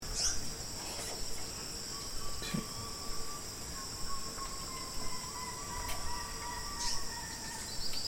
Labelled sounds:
Red-billed Dwarf Hornbill (Lophoceros camurus)
- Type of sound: song
- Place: Lobeke National park, Gran Savanna camp, Cameroon
- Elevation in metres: 400
- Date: 2019-03-14 15:00
- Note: At least two males heard on forest interior at canopy, near the camp. Recording distance was 30 meters